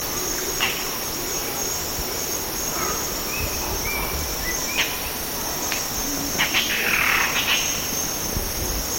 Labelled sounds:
Oriental Dollarbird (Eurystomus orientalis)
- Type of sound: song
- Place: Tangguh, West Papua, Indonesia
- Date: 2002-03-27 07:00